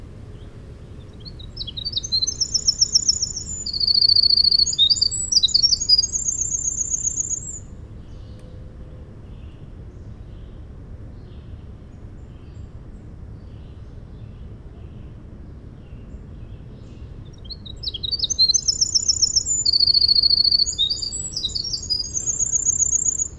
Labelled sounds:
Winter Wren (Troglodytes hiemalis)
- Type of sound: song
- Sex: male
- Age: adult
- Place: Mont Royal Cemetery, Montréal, Québec, Canada
- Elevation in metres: 160
- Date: 2023-07-12 08:30
- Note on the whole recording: The wren was heard singing down below out of sight. I was up on a ridge and it was far below and hard to hear well or tell where exactly it was. After some very poor recordings of it, I decided to try using minimal playback to get a response and it came up rather close and sang a number of times loudly, but remained unseen the entire time. After getting a couple recordings I left the bird alone. Feeling slightly conflicted...a little guilty for having played a recording to it, but also happy to get these recordings. Habitat was a (mostly? entirely?) deciduous forest on the edge of the mountain. There were some open areas to my back and the bird was in the dense vegetation. It was unseen but I am quite sure it was the same bird as XC816015 despite the slightly different song